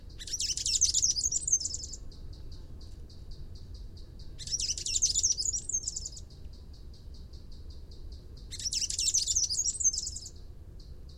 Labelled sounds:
Cinnamon-bellied Flowerpiercer (Diglossa baritula)
- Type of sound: song
- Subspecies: baritula
- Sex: male
- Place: Mex, Jalisco, Volcano de Colima, Mexico
- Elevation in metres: 3700
- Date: 2017-01-07 08:00
- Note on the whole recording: wildtronics mono amplified DR05foraging in purplish flowers. three males and one female. around 1 m from ground